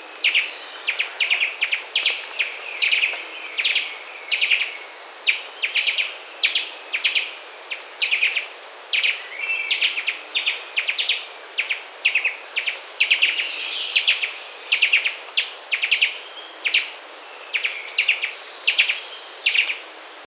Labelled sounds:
Dugand's Antwren (Herpsilochmus dugandi)
- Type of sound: call